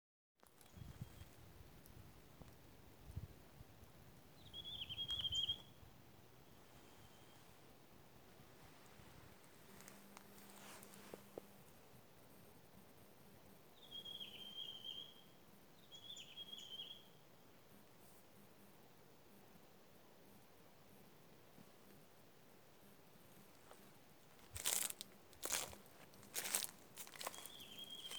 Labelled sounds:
Rufous Sibia (Heterophasia capistrata)
- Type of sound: song
- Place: Ghes, Chamoli, Uttarakhand, India
- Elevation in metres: 2500
- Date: 2018-11-14 14:00
- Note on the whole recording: This is in an Oak forest, of an unseen bird whistling and another bird acknowledging its whistle